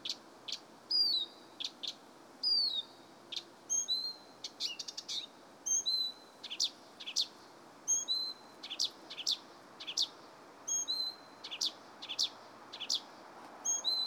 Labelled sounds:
Blyth's Reed Warbler (Acrocephalus dumetorum)
- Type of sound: song